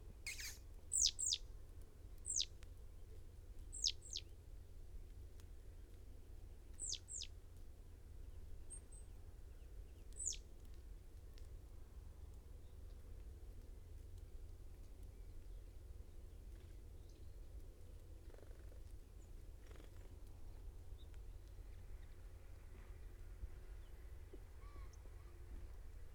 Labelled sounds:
Great Tit (Parus major)
- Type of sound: call
- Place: Ryedale District (near Helperthorpe), North Yorkshire, England, United Kingdom
- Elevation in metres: 80
- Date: 2015-04-23 06:21